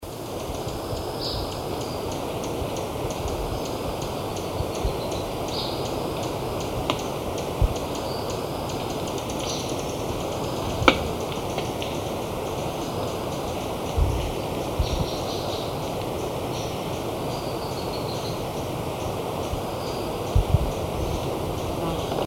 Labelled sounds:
Black-throated Brilliant (Heliodoxa schreibersii)
- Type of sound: call
- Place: Morona-Santiago: w-slope Cord. de Cutucú, Ecuador
- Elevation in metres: 1340
- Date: 2002-08-23 16:50